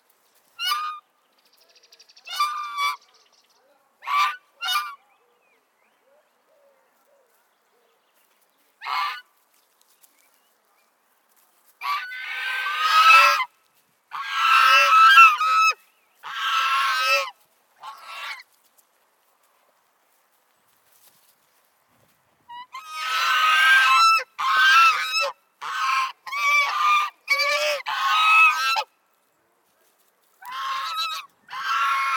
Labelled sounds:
Swan Goose (Anser cygnoides)
- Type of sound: alarm call